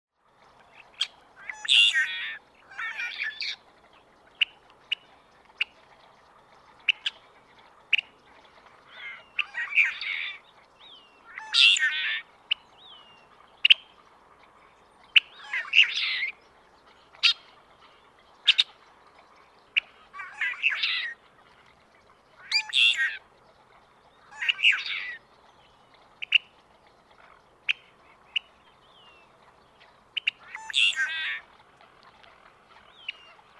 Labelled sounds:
Red-winged Blackbird (Agelaius phoeniceus)
- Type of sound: call, song
- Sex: male
- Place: Otay Lakes, San Diego Co., California, United States
- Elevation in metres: 140
- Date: 2018-02-10 07:51
- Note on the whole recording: three males